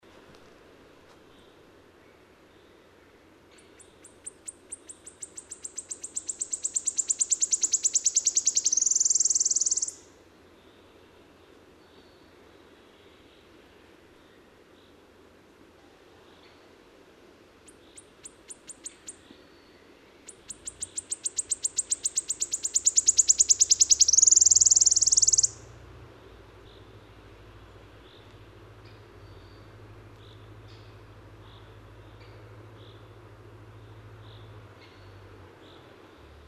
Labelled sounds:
Wood Warbler (Phylloscopus sibilatrix)
- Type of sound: call, song
- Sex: male
- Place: Zielonka Forest Landscape Park (near Zielonka), Wielkopolskie Voivodeship, Poland
- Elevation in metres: 120
- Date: 2014-05-14 09:30
- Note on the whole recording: habitat: temperate mixed forest weather: windy